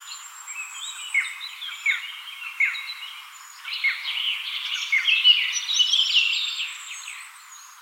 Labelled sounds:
Song Thrush (Turdus philomelos)
- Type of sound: call?
- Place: Siebentischwald, Augsburg, Bavarian Swabia, Bavaria, Germany
- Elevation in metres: 500
- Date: 2014-06-02 09:00
- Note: likeley "Jack- Daw Call of Black Woodpecker " ...but it is "rather normal syllables from Song Thrush repertoire" --(Dryocopus martius use this 'call-for-sexuall-recognition' only in late winter till spring.(!?) ...hear here XC165240 ). --- In open-mixed forest -- sound was trapped